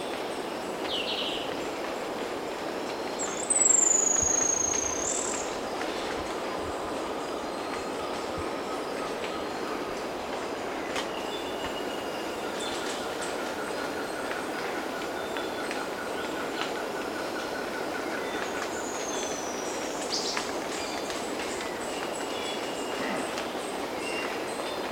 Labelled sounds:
Golden-crowned Spadebill (Platyrinchus coronatus)
- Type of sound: song